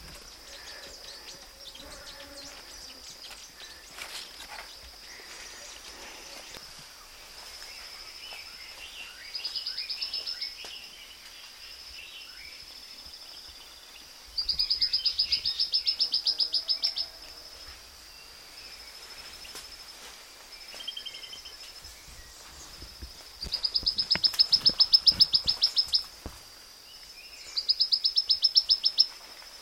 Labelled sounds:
Grey-hooded Sunbird (Aethopyga primigenia)
- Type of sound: call, song
- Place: Mount Kitanglad, Mindanao, Philippines
- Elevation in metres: 2500
- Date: 2015-01-21 07:00